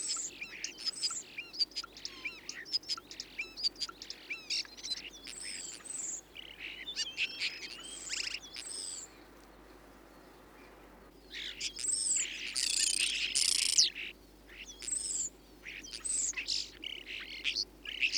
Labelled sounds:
Common Starling (Sturnus vulgaris)
- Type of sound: song